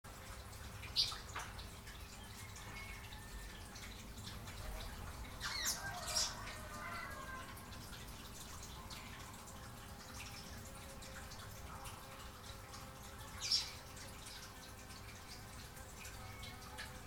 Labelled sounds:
Eurasian Crag Martin (Ptyonoprogne rupestris)
- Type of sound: call, flight call, song
- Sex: female, male
- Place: almonaster la real, huelva, andalucía, Spain
- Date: 2017-05-02
- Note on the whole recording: Gran colonia de la especie instalada en la iglesia de un pequeño pueblo de la sierra rodeado de bosques